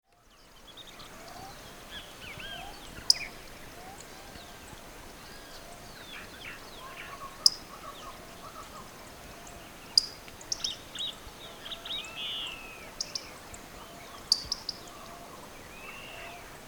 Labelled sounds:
Fork-tailed Flycatcher (Tyrannus savana)
- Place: Karasabai, Guyana
- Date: 2010-11-18